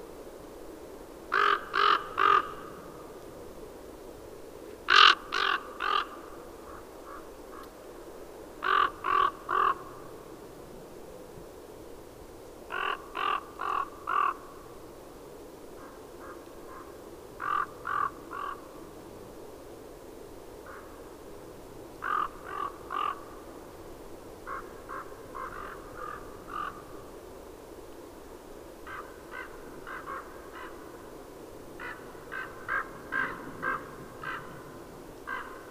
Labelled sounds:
Northern Raven (Corvus corax)